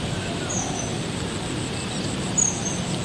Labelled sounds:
Blue-eared Kingfisher (Alcedo meninting)
- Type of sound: call, flight call
- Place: Bogor Botanical Gardens, Bogor, West Java, Indonesia
- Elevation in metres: 280
- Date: 2015-03-08 07:00